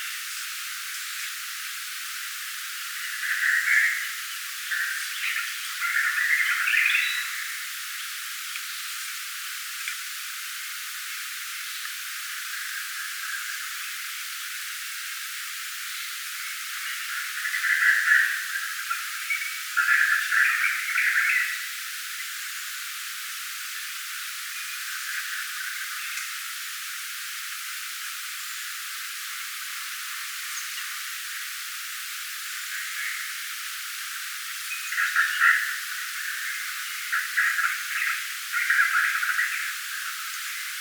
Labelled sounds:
Little Greenbul (Eurillas virens)
- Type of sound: song